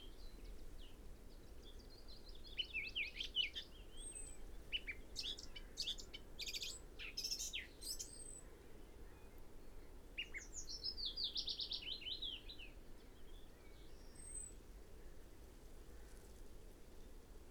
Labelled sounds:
Eurasian Blackcap (Sylvia atricapilla)
- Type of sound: song
- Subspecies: atricapilla
- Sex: male
- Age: adult
- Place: Ryedale District (near West Lutton), North Yorkshire, England, United Kingdom
- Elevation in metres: 100
- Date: 2022-05-18 06:36
- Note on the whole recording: Blackcap song ... not edited ... background noise